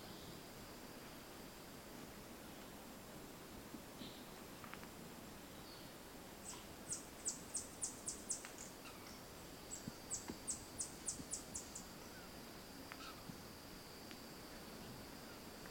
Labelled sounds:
Purple-chested Hummingbird (Polyerata rosenbergi)
- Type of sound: song